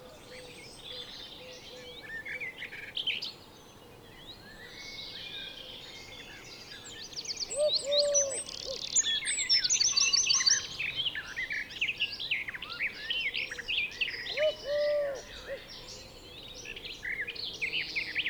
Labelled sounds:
Eurasian Collared Dove (Streptopelia decaocto)
- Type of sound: song